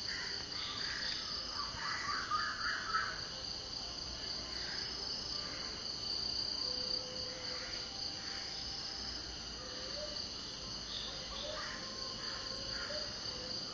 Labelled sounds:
Brown Hawk-Owl (Ninox scutulata)
- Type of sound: call